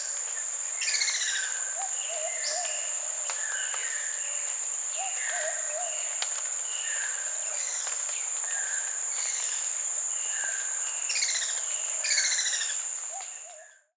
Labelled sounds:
Sepia-capped Flycatcher (Leptopogon amaurocephalus)
- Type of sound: call
- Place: Reserva Natural Palmarí, Rio Javarí, AM, Brazil
- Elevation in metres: 80
- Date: 2018-10-01 16:00